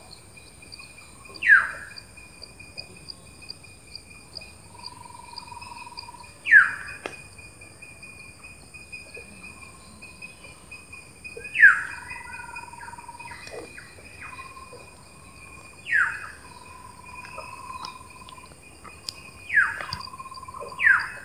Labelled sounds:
Black-hooded Oriole (Oriolus xanthornus)
- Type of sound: call